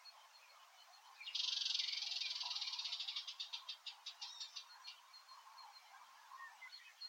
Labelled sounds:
Barred Warbler (Curruca nisoria)
- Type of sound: call
- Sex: male
- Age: adult
- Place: Kupina, Općina Oprisavci, Brodsko-posavska županija, Croatia
- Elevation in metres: 80
- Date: 2021-05-09 09:00